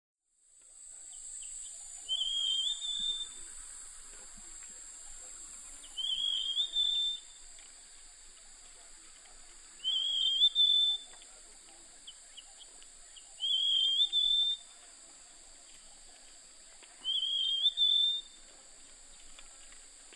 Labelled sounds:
Grey Tit-Flycatcher (Myioparus plumbeus)
- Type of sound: song
- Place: Mole National Park, Ghana
- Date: 2022-03-18 10:00